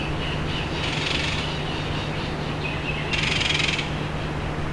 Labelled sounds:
Black Noddy (Anous minutus)
- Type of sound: flight call
- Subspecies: minutus
- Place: Meneng District, Nauru
- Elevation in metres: 10
- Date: 2017-02-24 08:30
- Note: Flying inland to roosting trees